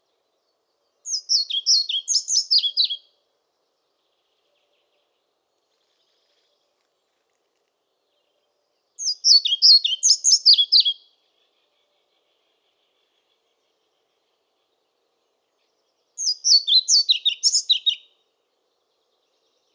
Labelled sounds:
European Pied Flycatcher (Ficedula hypoleuca)
- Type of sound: song